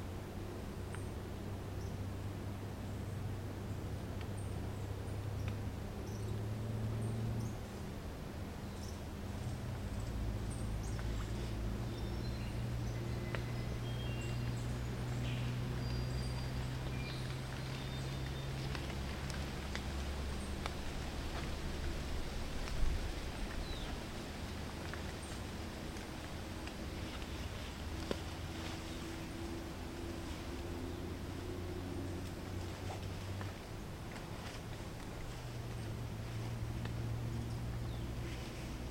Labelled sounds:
Green-breasted Mountaingem (Lampornis sybillae)
- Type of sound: song